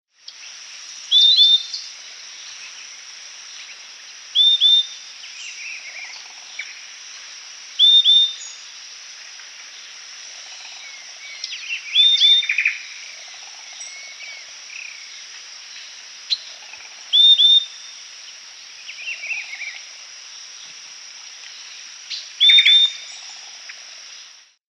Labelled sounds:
Finsch's Euphonia (Euphonia finschi)
- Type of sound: call
- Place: Gran Sabana southern side, Bolivar, Venezuela
- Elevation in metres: 800
- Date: 2002-07-30 07:00
- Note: ID certainty 90%. (Archiv. tape 156 side A track 11 seq. A)